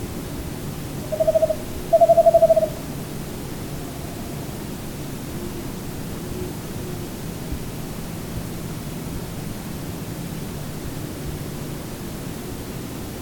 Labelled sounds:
Western Screech Owl (Megascops kennicottii)
- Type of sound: call
- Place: Upper Winter Creek, Mt. Harvard, San Gabriel Mountains, Los Angeles County, California, United States
- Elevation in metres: 1500
- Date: 2017-12-16 06:21